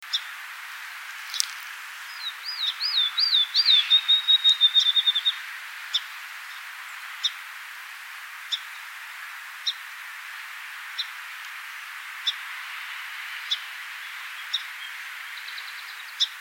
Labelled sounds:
Field Sparrow (Spizella pusilla)
- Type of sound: song
- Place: Valley Forge National Historical Park, Montgomery County, Pennsylvania, United States
- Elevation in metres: 60
- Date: 2019-03-17 12:41